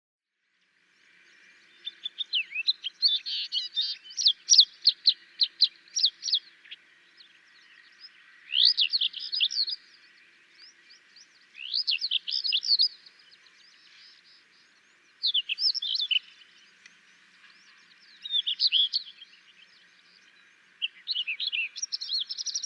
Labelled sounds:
Sykes's Lark (Galerida deva)
- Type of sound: song
- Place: Near Bonthagahalli, Mysore County, Karnataka, India
- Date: 2017-04-20 8:00
- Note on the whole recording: Song flight